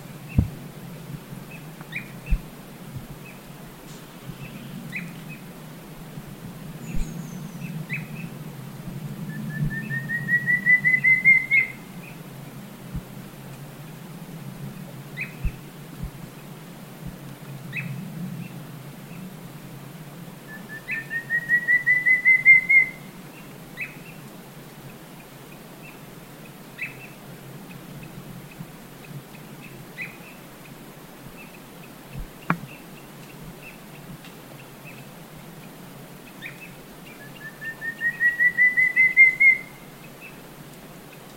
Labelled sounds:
Speckle-breasted Antpitta (Cryptopezus nattereri)
- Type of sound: song